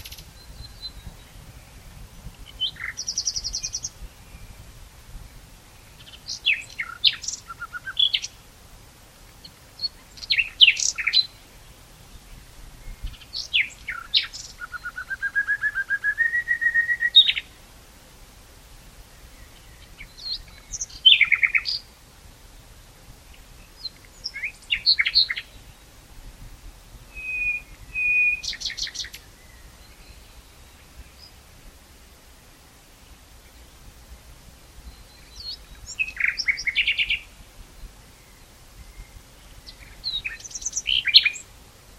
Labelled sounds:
Common Nightingale (Luscinia megarhynchos)
- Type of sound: song